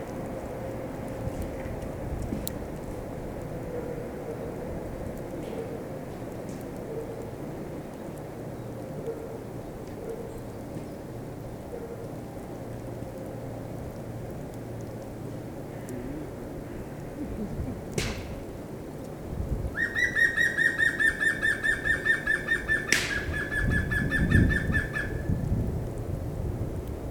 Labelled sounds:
European Green Woodpecker (Picus viridis)
- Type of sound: song